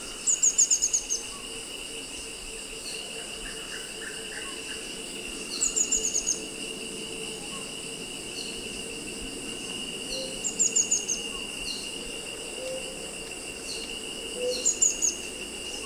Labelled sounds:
African Piculet (Sasia africana)
- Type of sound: call
- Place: Abrufo forest, Ghana
- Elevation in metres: 190
- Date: 2018-02-07 09:00